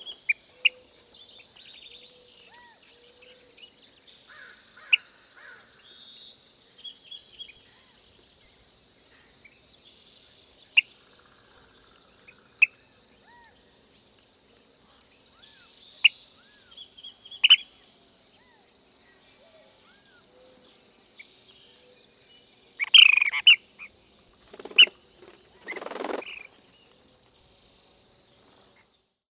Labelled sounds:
Ash-throated Flycatcher (Myiarchus cinerascens)
- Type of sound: call